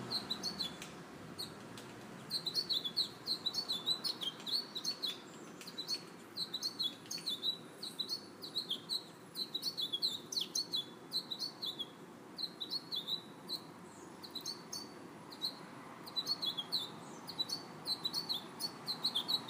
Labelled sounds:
House Finch (Haemorhous mexicanus)